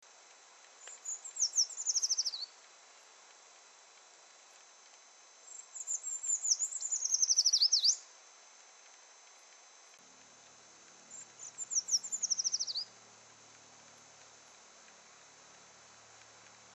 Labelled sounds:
Eurasian Treecreeper (Certhia familiaris)
- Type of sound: song
- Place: Marbæk plantage, Esbjerg Municipality, Region Syddanmark, Denmark
- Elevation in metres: 20
- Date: 2009-03-27